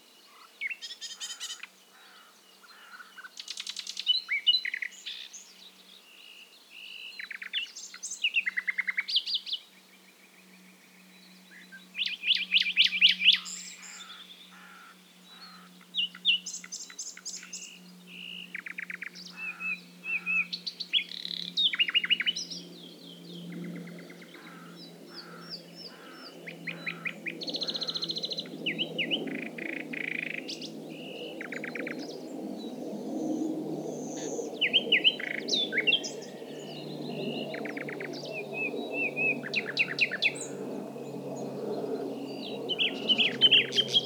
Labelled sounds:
Common Nightingale (Luscinia megarhynchos)
- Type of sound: song